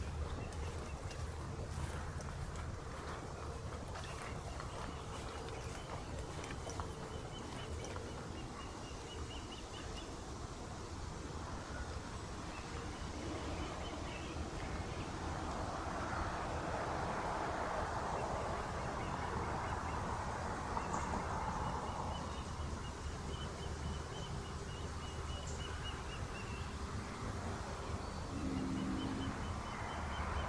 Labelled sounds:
Western Osprey (Pandion haliaetus)
- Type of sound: call
- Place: Richardson Nature Center, Hennepin, Minnesota, United States
- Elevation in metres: 260
- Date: 2020-07-07 09:00